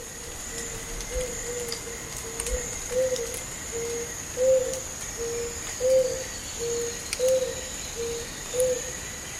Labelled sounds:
Narina Trogon (Apaloderma narina)
- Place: Bakoumba, Lekoko, Haut-Ogooue, Gabon
- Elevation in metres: 600
- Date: 2021-08-13 10:01
- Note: In a forest corridor